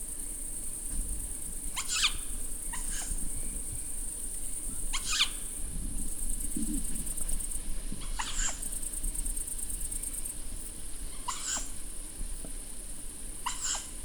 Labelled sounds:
Tawny Owl (Strix aluco)
- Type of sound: call
- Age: juvenile
- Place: Bugarach, Aude, Occitanie, France
- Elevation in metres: 460
- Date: 2018-07-01 20:30
- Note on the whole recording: Tascam DR05 - Wildtronics parabole - Audacity Normalisation -3db